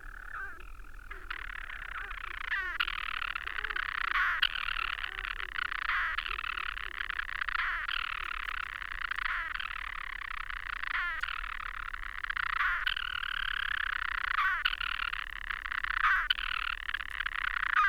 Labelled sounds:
European Storm Petrel (Hydrobates pelagicus)
- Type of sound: song